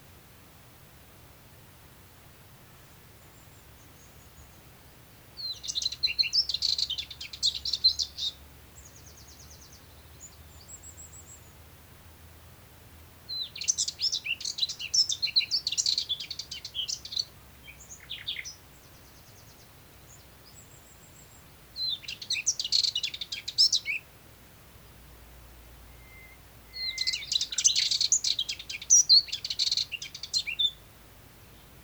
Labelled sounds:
Eastern Subalpine Warbler (Curruca cantillans)